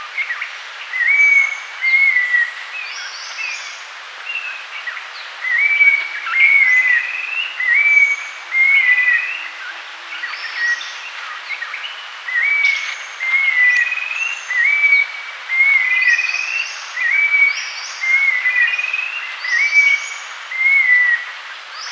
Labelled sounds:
Falcated Wren-Babbler (Ptilocichla falcata)
- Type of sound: song